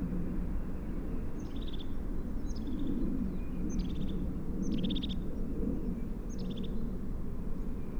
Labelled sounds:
European Crested Tit (Lophophanes cristatus)
- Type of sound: song
- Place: MANHAY Carrefour (near Manhay), Luxembourg, Région Wallonne, Belgium
- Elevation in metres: 440
- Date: 2023-02-22 13:30